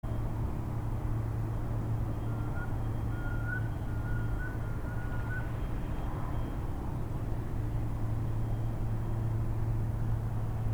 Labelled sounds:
Common Scoter (Melanitta nigra)
- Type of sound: call
- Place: Noyabrsk, Gorod Noyabr'sk, Yamalo-Nenetskiy, Russian Federation
- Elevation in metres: 90
- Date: 2018-06-04 07:00